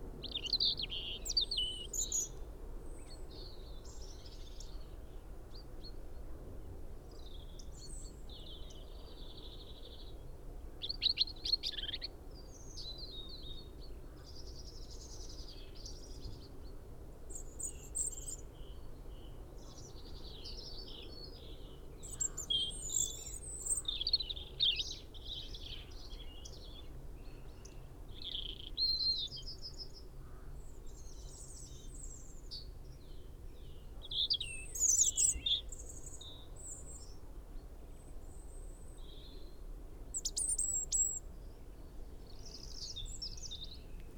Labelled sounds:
Yellowhammer (Emberiza citrinella)
- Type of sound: song